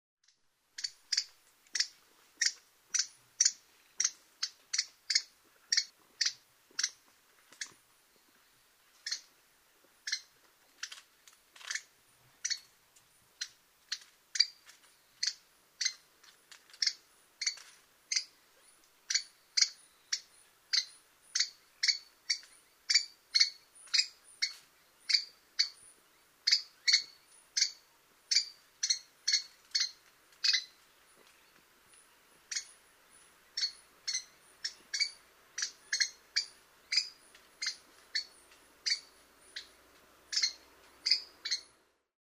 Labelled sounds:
Grey-breasted Wood Wren (Henicorhina leucophrys)
- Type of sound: call
- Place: Chamicero del Perijá Proaves Reserve, Cesar, Colombia
- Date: 2021-11-10 14:00